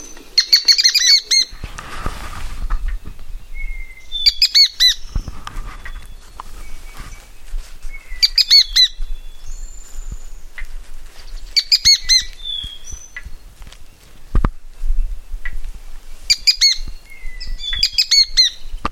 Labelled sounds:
Rusty-headed Spinetail (Synallaxis fuscorufa)
- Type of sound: song
- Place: Cuchilla de San Lorenzo, Laguna Sagrada, Magdalena, Colombia
- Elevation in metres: 2500
- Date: 2017-07-03 06:00